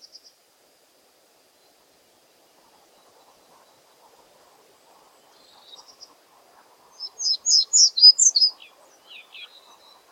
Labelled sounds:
Semicollared Flycatcher (Ficedula semitorquata)
- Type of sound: song